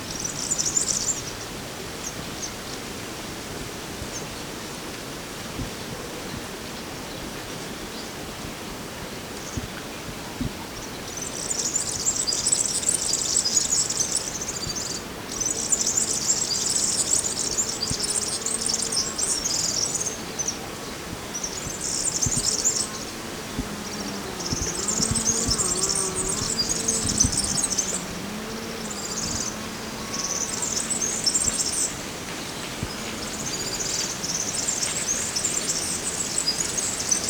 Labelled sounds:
European Serin (Serinus serinus)
- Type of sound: song
- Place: Luz de Tavira (near Santa Luzia), Tavira, Faro, Portugal
- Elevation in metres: 10
- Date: 2019-03-07 17:27